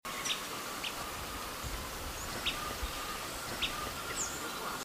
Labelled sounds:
Tropical Pewee (Contopus cinereus)
- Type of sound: song
- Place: Viçosa, Minas Gerais, Brazil
- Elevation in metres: 800
- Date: 2013-07-23 10:00